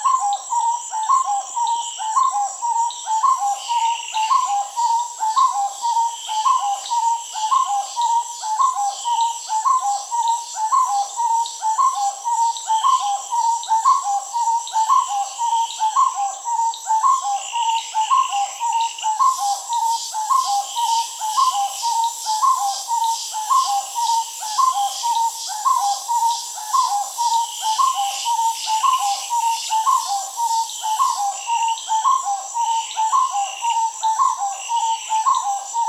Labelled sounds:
Starred Wood Quail (Odontophorus stellatus)
- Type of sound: song